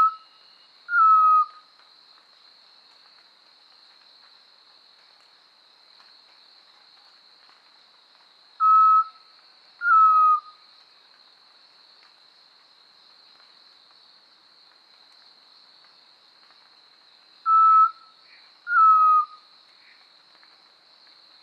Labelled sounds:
Mindanao Scops Owl (Otus mirus)
- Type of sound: song